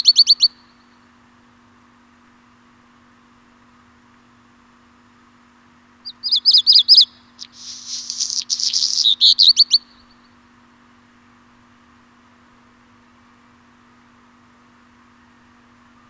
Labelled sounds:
Black Redstart (Phoenicurus ochruros)
- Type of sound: song